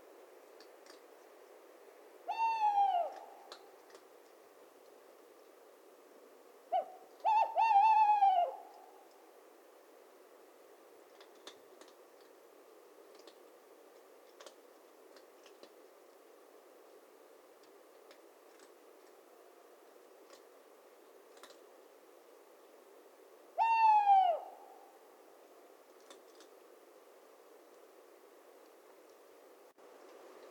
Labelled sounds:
Tawny Owl (Strix aluco)
- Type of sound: song